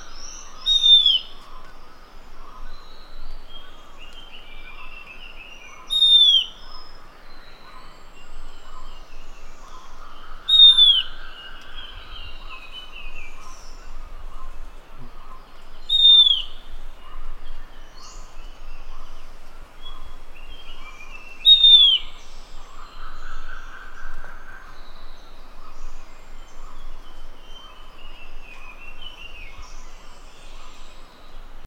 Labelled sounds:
Long-billed Wren-Babbler (Napothera malacoptila)
- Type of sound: call